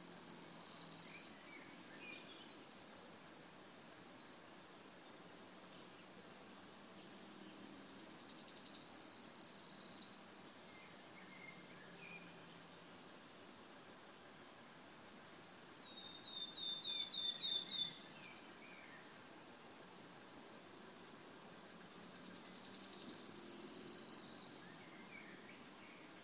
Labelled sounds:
Wood Warbler (Phylloscopus sibilatrix)
- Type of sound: song